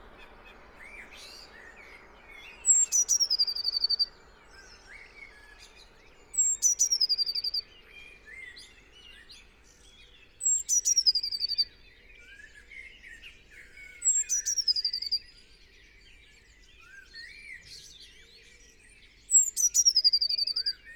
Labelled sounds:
Eurasian Blue Tit (Cyanistes caeruleus)
- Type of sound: song
- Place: Ryedale District (near Helperthorpe), North Yorkshire, England, United Kingdom
- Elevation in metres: 80
- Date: 2017-04-07 05:43